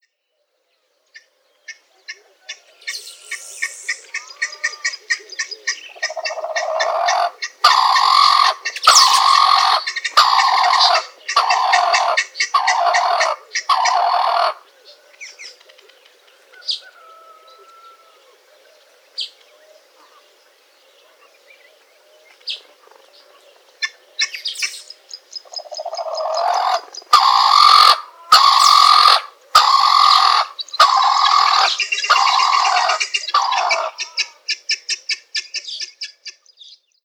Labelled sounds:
Swainson's Spurfowl (Pternistis swainsonii)
- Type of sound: alarm call
- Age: adult
- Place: City of Matlosana, Southern DC, North West, South Africa
- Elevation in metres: 1500
- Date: 2019-11-15 05:00
- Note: Calling from thick brush alongside gravel road